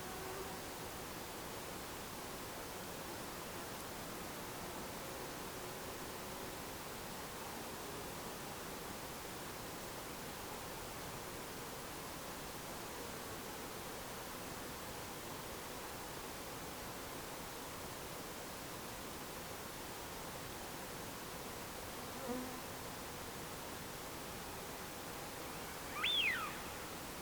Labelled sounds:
Eurasian Wigeon (Mareca penelope)
- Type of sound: song